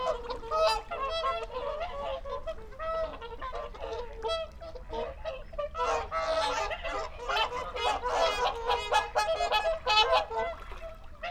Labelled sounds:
Whooper Swan (Cygnus cygnus)
- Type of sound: call, flight call
- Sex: female, male
- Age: adult
- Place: Dumfries and Galloway, Scotland, United Kingdom
- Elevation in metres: 10
- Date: 2022-01-31 16:40
- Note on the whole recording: Whooper swan calls ... xlr SASS on tripod to Zoom H5 ... unattended time edited extended recording ... background noise ... Scottish Water Hide